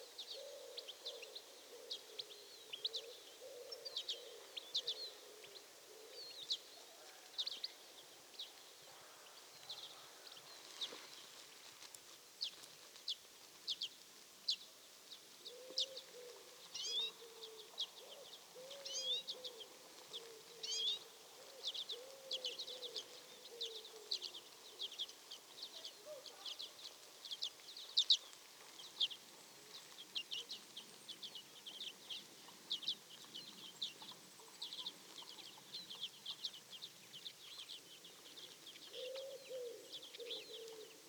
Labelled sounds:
Lesser Redpoll (Acanthis cabaret)
- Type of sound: flight call
- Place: Saint-Léger-en-Yvelines, Yvelines, Île-de-France, France
- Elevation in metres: 130
- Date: 2021-01-10 08:00